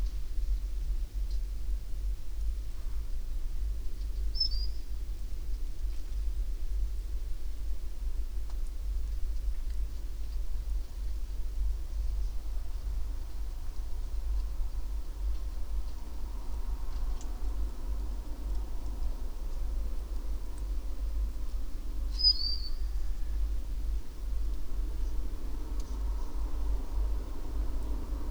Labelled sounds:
Common Sandpiper (Actitis hypoleucos)
- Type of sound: call, flight call
- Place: Rosslare Harbour, Wexford, County Wexford, Ireland
- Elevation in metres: 20
- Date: 2023-07-25 01:00
- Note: Nocturnal. Two calls